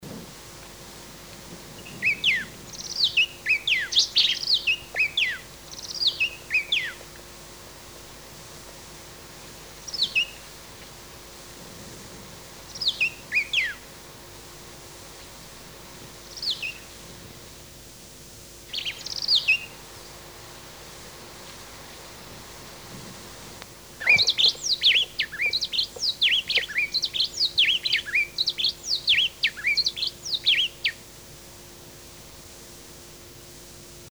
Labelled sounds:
Superciliated Wren (Cantorchilus superciliaris)
- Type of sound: song
- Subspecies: baroni
- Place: Lambayeque: near Puerto Etén, Peru
- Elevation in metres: 5
- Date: 1983-08-28